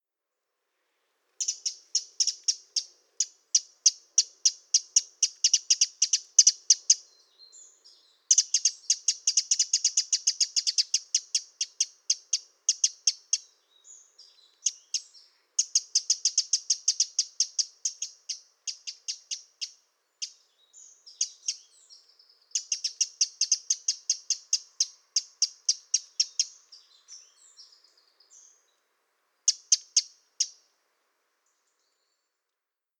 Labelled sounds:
Eurasian Wren (Troglodytes troglodytes)
- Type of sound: alarm call
- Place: Egmond-Binnen, Bergen, North Holland, Netherlands
- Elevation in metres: 20
- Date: 2019-11-10 9:15